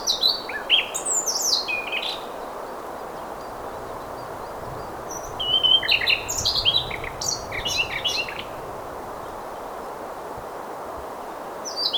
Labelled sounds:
Siberian Rubythroat (Calliope calliope)
- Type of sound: song